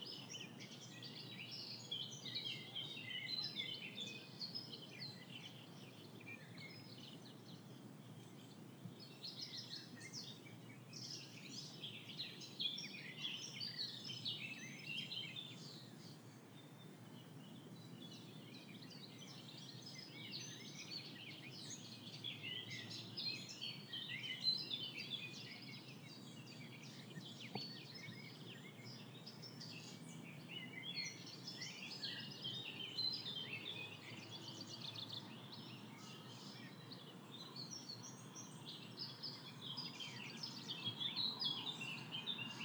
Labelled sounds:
Eurasian Blackcap (Sylvia atricapilla)